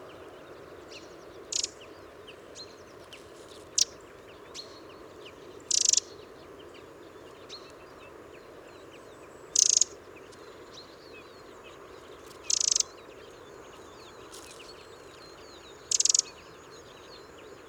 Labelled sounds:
Eurasian Wren (Troglodytes troglodytes)
- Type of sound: call
- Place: Pape, Rucavas pagasts, Latvia
- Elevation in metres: 0
- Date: 2005-10-14 10:48